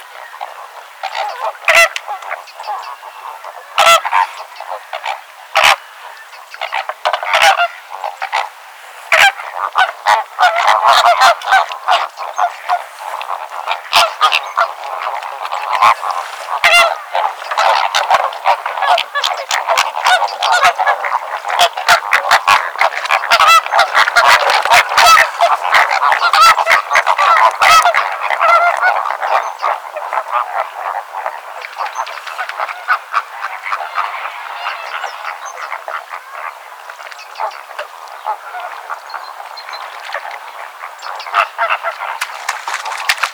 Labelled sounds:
Greater Flamingo (Phoenicopterus roseus)